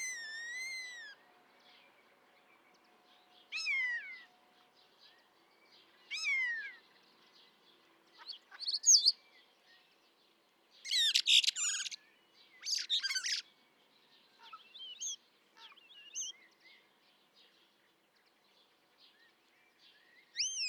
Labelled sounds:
Common Starling (Sturnus vulgaris)
- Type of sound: song